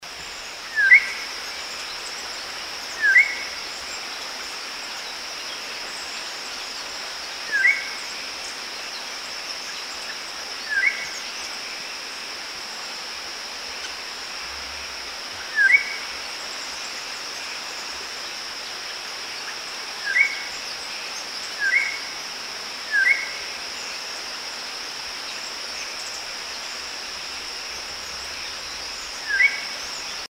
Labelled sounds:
Black-winged Oriole (Oriolus nigripennis)
- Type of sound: call
- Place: Mount Oku, Bamenda Highlands, Cameroon
- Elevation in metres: 2300
- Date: 2012-04-05